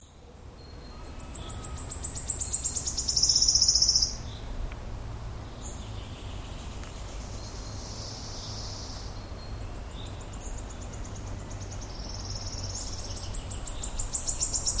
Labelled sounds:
Wood Warbler (Phylloscopus sibilatrix)
- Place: Vallée de l'Hermeton, Belgium
- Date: 2012-05-01 14:00